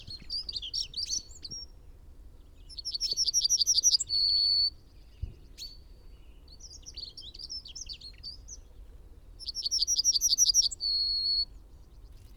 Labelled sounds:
Yellowhammer (Emberiza citrinella)
- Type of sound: call, song
- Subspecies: citrinella
- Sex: male
- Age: adult
- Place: Ryedale District, (near Helperthorpe), North Yorkshire, England, United Kingdom
- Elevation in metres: 80
- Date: 2020-03-07 07:03
- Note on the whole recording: Yellowhammer song ... call ... parabolic ... background noise ... rain